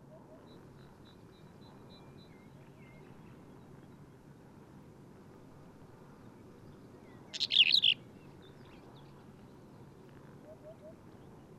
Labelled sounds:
Western Black-eared Wheatear (Oenanthe hispanica)
- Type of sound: song